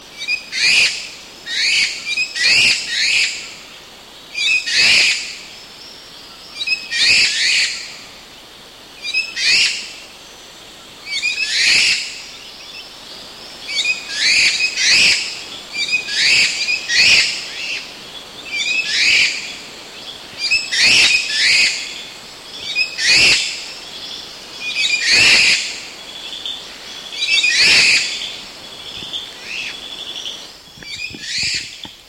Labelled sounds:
White-winged Magpie (Urocissa whiteheadi)
- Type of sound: call
- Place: Cuc Phuong NP, Vietnam
- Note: Previously published on AVoCet as AV5709. Certainty: 100%. ID determined by: seen. GPS: xeno-canto. group of 3 calling from the canopy Recorded May 26-31, 1994